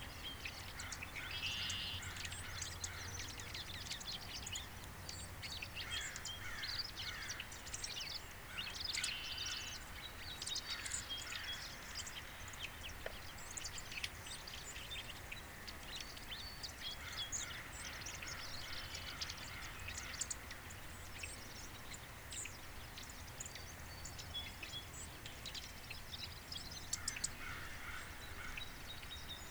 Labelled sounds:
Dark-eyed Junco (Junco hyemalis)
- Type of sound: call